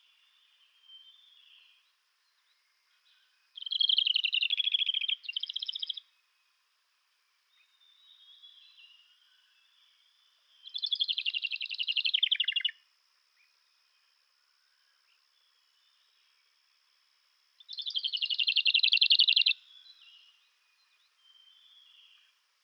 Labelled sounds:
Rufous-tailed Robin (Larvivora sibilans)
- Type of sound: song